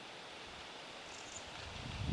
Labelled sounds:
Mistle Thrush (Turdus viscivorus)
- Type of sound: nocturnal flight call
- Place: Great Britain (near Allesley), West Midlands, England, United Kingdom
- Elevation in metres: 100
- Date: 2021-09-27 02:22
- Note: Recording was made from my garden in a semi-rural/suburban area on the outskirts of Coventry UK. The area borders farmland and is well wooded. Date 27/09/21, time 02:22. Weather conditions, cloudy, 17ºC, wind direction:S wind speed 11 km/h, visibility: excellent (45km)